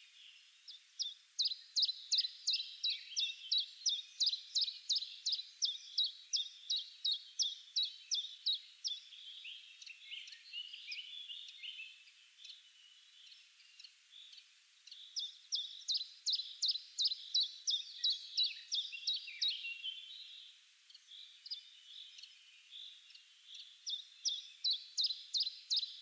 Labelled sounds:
Common Chiffchaff (Phylloscopus collybita)
- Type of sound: song